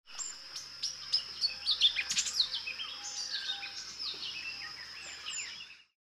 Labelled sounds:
Ashy Flycatcher (Muscicapa caerulescens)